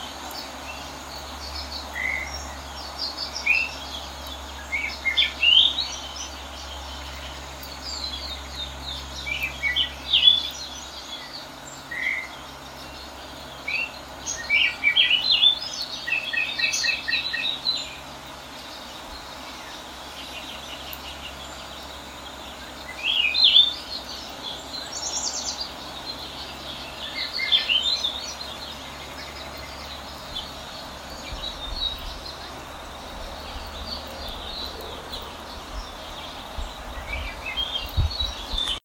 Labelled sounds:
Swainson's Thrush (Catharus ustulatus)
- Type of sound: song